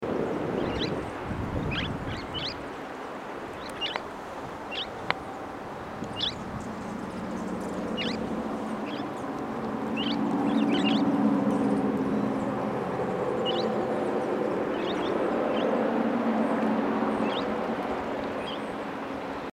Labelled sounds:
Barred Parakeet (Bolborhynchus lineola)
- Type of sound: flight call
- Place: Copey, Dota, San José, Costa Rica
- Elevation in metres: 2400
- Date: 2019-07-25 08:00